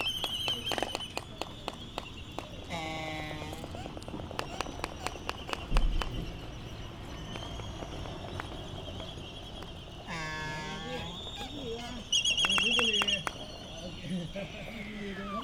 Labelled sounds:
Laysan Albatross (Phoebastria immutabilis)
- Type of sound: call